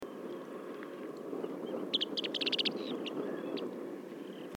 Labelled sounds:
Broad-billed Sandpiper (Calidris falcinellus)
- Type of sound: flight call
- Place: Barr al Hikman: Filim, Oman
- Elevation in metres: 0
- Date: 2010-02-08 07:30
- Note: other, less characteristic? calls upon taking flight